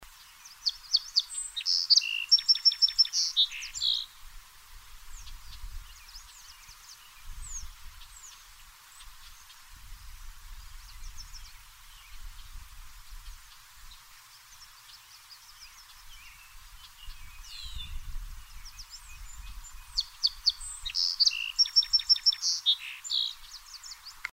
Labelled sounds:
Song Sparrow (Melospiza melodia)
- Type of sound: song
- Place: Spindletop Farm, United States
- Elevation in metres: 280
- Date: 2015-05-13 09:00